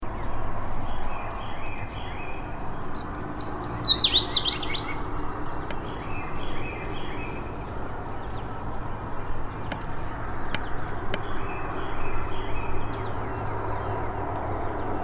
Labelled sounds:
Louisiana Waterthrush (Parkesia motacilla)
- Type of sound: song
- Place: Mill Creek Trail near Shawnee Mission Park, Lenexa, Johnson County, Kansas, United States
- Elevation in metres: 260
- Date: 2017-05-13 07:19
- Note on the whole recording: Natural song from close bird in taller grove of riparian trees downhill from parkway access trail